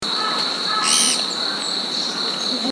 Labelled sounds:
Japanese Pygmy Woodpecker (Yungipicus kizuki)
- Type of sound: song
- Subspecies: amamii
- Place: Yuwandake area, Amami Island, Japan
- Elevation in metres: 550
- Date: 2013-06-16 06:51